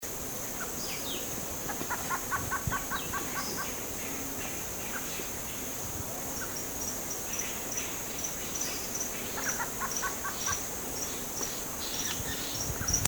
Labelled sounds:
Varzea Thrush (Turdus sanchezorum)
- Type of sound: call
- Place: Pampa Hermosa, Loreto dept., Peru
- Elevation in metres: 125
- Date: 1996-08-17 10:10
- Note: Unsolicited calls from an unseen individual at edge of riverine forest and clearing. 'Gray-tailed morph'